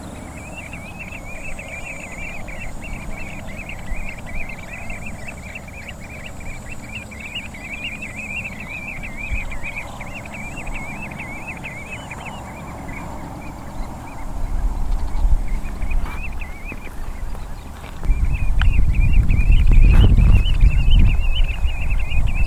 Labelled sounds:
Common Ringed Plover (Charadrius hiaticula)
- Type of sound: call
- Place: Port Elizabeth, Port Elizabeth, Eastern Cape, South Africa
- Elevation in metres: 50
- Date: 2017-01-29 08:00